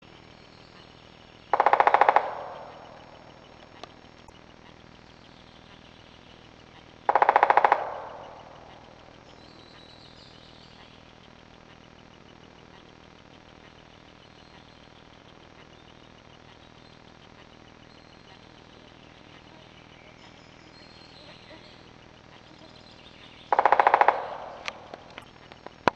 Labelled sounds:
Eurasian Three-toed Woodpecker (Picoides tridactylus)
- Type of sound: drumming
- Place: Severnyi, Russian Federation
- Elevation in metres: 90
- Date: 2006-06-11 07:30